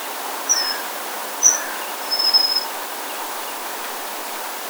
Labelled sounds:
Common Kingfisher (Alcedo atthis)
- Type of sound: call
- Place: Colombier-Fontaine, Doubs, Franche-Comté, France
- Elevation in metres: 300
- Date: 2015-06-30 22:02